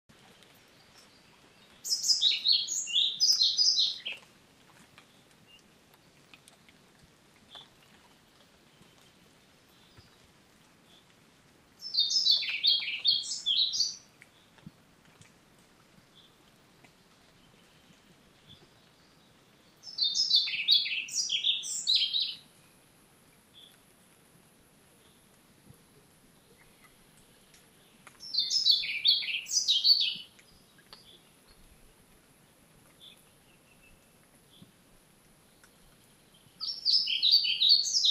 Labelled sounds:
European Pied Flycatcher (Ficedula hypoleuca)
- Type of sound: song
- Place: Oder-Spree (near Grunow-Dammendorf), Brandenburg, Germany
- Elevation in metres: 100
- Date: 2016-05-25 05:50